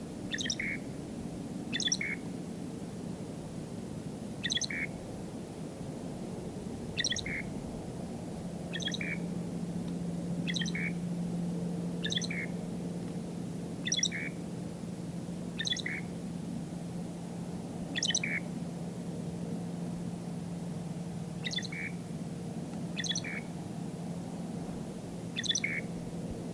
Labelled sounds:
Loggerhead Shrike (Lanius ludovicianus)
- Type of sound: song